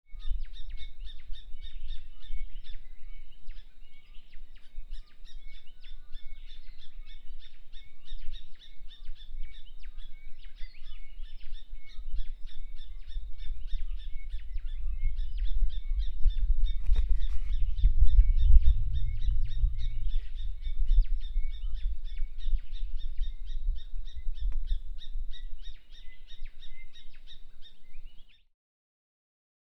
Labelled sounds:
Taveuni Silktail (Lamprolia victoriae)
- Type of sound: alarm call, call
- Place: Tavuki, Northern Division, Fiji
- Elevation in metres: 800
- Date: 2017-10-11 07:30